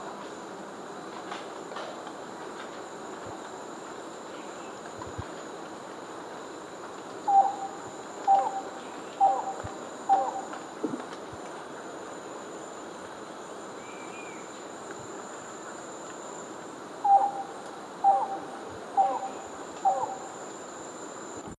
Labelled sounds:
Amazonian Antpitta (Hylopezus berlepschi)
- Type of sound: song